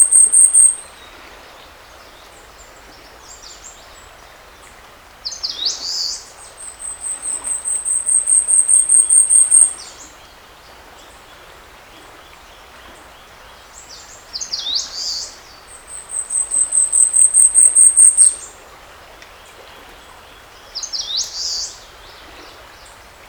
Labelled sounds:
Asian Stubtail (Urosphena squameiceps)
- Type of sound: song